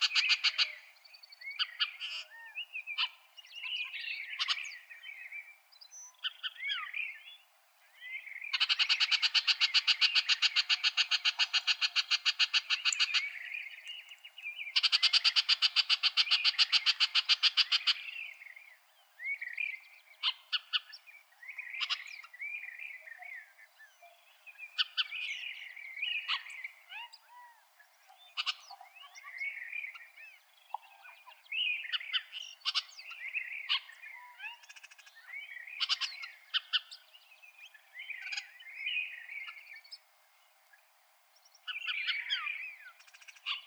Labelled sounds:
Bullock's Oriole (Icterus bullockii)
- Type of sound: song